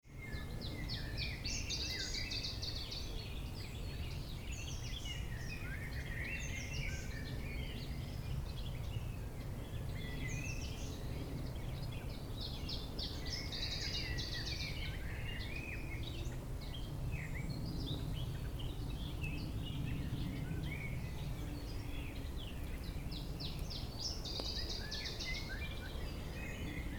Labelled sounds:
Iberian Chiffchaff (Phylloscopus ibericus)
- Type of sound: song
- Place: Route forestière du Pays de Gex, Gex, Ain, France
- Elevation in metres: 800
- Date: 2009-05-20 14:40
- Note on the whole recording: Same bird as on 13/05 (XC34098)